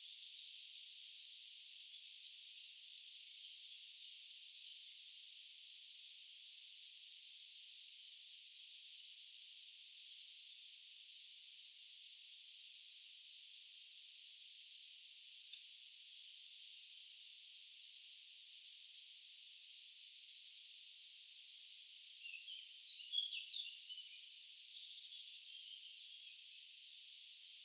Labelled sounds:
European Robin (Erithacus rubecula)
- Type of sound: call